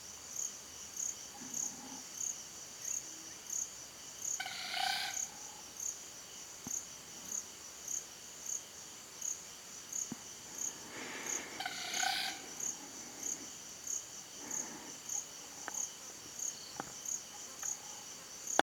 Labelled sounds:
African Broadbill (Smithornis capensis)
- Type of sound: call
- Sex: male
- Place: Choma, Southern, Zambia
- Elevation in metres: 1300
- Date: 2015-01-13 18:30
- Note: Display call of male